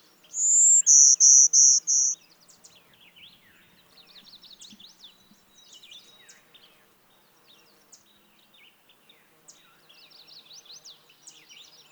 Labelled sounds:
Golden-winged Warbler (Vermivora chrysoptera)
- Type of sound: song